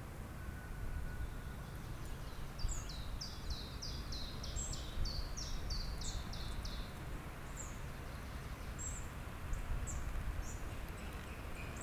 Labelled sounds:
Common Chiffchaff (Phylloscopus collybita)
- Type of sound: song